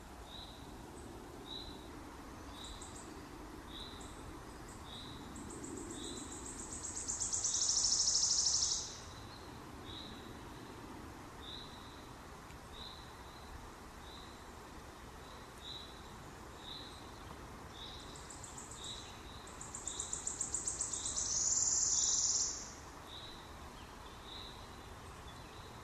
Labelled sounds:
Wood Warbler (Phylloscopus sibilatrix)